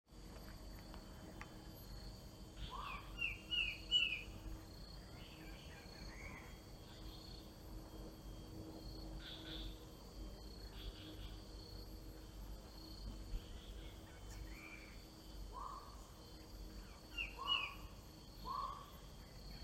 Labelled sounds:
Checker-throated Woodpecker (Chrysophlegma mentale)
- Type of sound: call, song
- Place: Taman Negara National Park, Malaysia
- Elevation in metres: 110
- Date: 2018-08-02 12:36